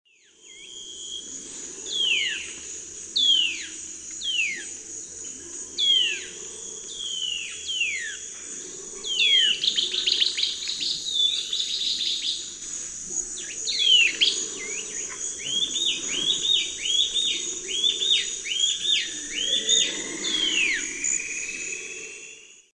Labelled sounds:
Dot-backed Antbird (Hylophylax punctulatus)
- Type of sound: call, song, calls, songs
- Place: Orellana: Laguna Añangu ('Napo Wildlife Center'), s-bank Río Napo, Ecuador
- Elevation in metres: 225